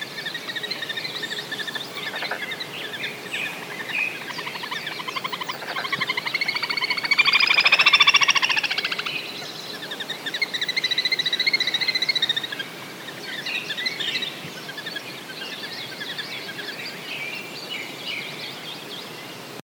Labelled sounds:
Little Grebe (Tachybaptus ruficollis)
- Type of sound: song